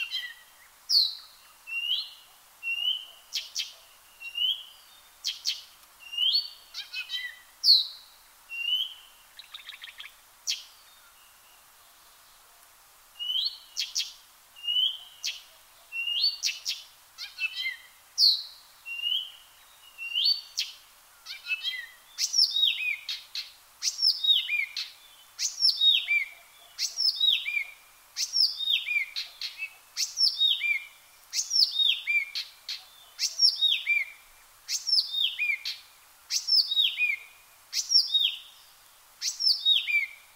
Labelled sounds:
Blyth's Reed Warbler (Acrocephalus dumetorum)